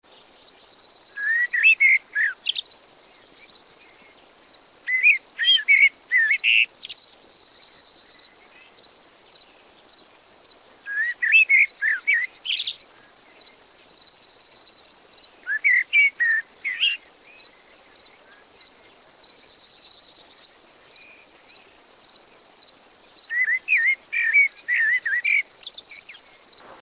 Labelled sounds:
Common Blackbird (Turdus merula)
- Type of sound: song
- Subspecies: merula
- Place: Domaine du Rey, Lignairolles, France
- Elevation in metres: 225
- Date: 2008-05-18